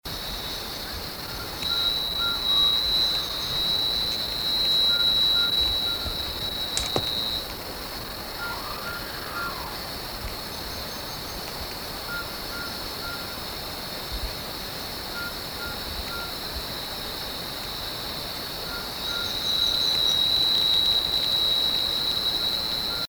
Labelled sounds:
Subtropical Pygmy Owl (Glaucidium parkeri)
- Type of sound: song
- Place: Pauya Camp 3, Loreto dept., Peru
- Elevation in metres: 1300
- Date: 2000-07-10 14:30
- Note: Natural song from distant individual from stunted ridgetop cloud forest